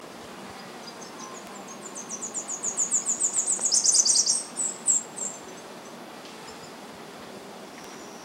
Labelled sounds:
Tepui Whitestart (Myioborus castaneocapilla)
- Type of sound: duet
- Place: Upper escalera, Bolivar, Venezuela
- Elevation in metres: 1000
- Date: 2002-07-27 08:00
- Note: ID certainty 100%. (Archiv. tape 154 side A track 19 seq. B)